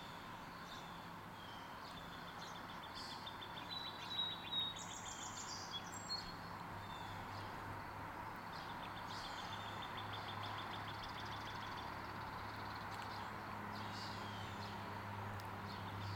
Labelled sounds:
Song Sparrow (Melospiza melodia)
- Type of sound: song